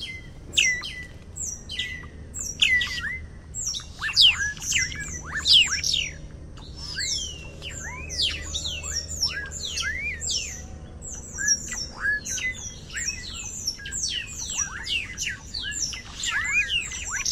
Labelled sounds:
Melodious Blackbird (Dives dives)